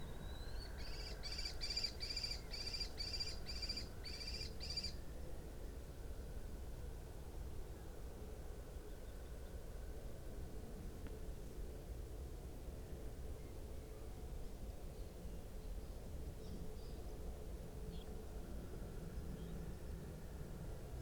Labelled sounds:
Common Kestrel (Falco tinnunculus)
- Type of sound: call
- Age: juvenile
- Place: Ryedale District (near West Lutton), North Yorkshire, England, United Kingdom
- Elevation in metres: 120
- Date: 2014-07-21 06:55
- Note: Kestrel calls ... not filtered ... parabolic ... background noise ... juvenile bird